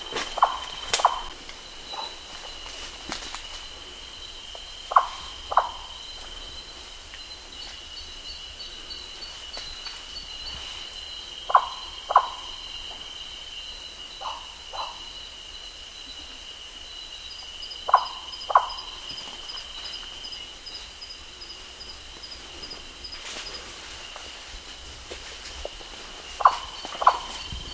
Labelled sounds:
Cinnabar Boobook (Ninox ios)
- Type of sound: song
- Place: Gunung Ambang, Sulawesi, Indonesia
- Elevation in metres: 1300
- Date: 2014-09-11 20:00